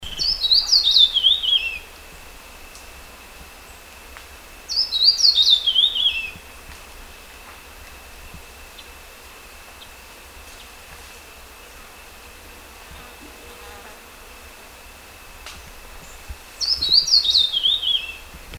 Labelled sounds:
Grey-throated Chat (Granatellus sallaei)
- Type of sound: song
- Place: Biotopo Cerro Cahui, Peten, Guatemala
- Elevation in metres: 320
- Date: 2013-03-11 14:30
- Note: Singing from a vine tangle in the open canopy above us after playback of XC125908